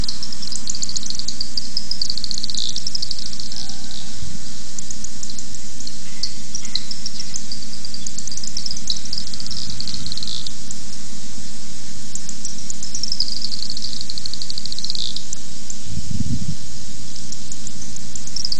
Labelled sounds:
Fork-tailed Flycatcher (Tyrannus savana)
- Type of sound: song
- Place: Salete, Santa Catarina, Brazil
- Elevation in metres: 440
- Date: 2010-10-19 15:19
- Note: two individuals